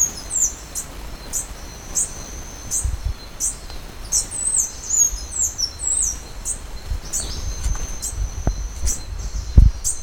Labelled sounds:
Orange-billed Sparrow (Arremon aurantiirostris)
- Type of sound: song